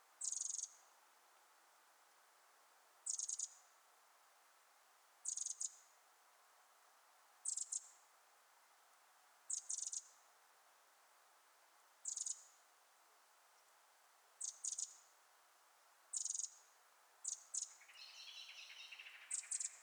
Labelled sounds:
Eurasian Wren (Troglodytes troglodytes)
- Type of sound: call